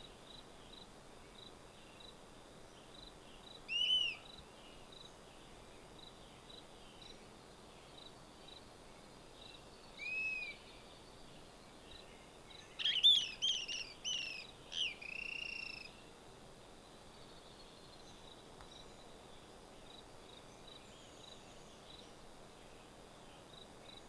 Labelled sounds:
Dusky-capped Flycatcher (Myiarchus tuberculifer)
- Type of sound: call